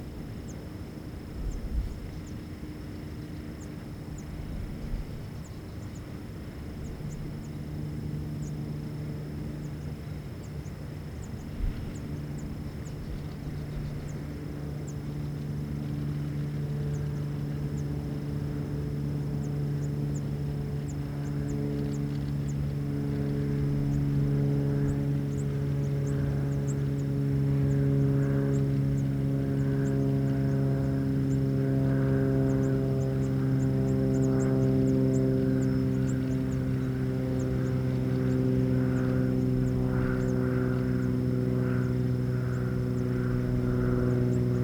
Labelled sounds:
American Redstart (Setophaga ruticilla)
- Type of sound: flight call
- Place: Westport, Bristol, Massachusetts, United States
- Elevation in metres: 0
- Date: 2013-09-05 07:30